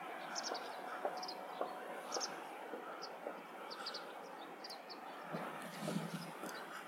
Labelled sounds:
White Wagtail (Motacilla alba)
- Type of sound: flight call
- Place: Bobingen / Schwettinger -in Bayern, Germany
- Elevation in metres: 516
- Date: 2018-10-08
- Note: in a smaller forest... [and way back home ...on farmlands] -- by walk of me {moved with my rollator} ... now-time/day: Monday 08.10.2018--??O'clock.MEZ place: (( KUSApoleWOIDmitTEbisWertacAue-Pole-S-25 )) . here: .. on farmlands now . ... [month10!!-year2018-walks-µ] .... all birds of this 08.Octob.18 walking tour see here . ..... Plus some other walks in this wood area in October 2018..see here